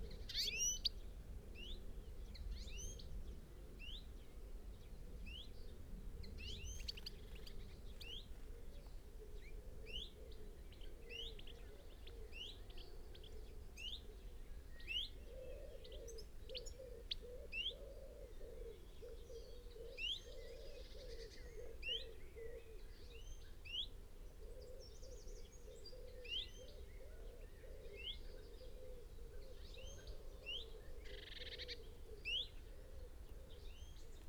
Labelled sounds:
European Goldfinch (Carduelis carduelis)